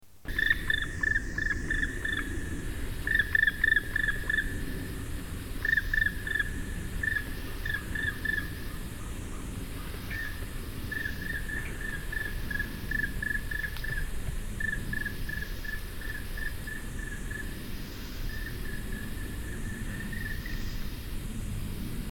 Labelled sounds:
Black Woodpecker (Dryocopus martius)
- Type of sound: call
- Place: Tärnan, Uppland, Sweden
- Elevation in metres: 50
- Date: 1992-02-02 8:10